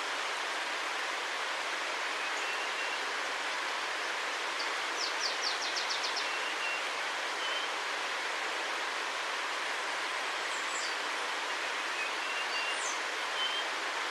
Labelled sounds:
Grey-browed Brushfinch (Arremon assimilis)
- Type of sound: song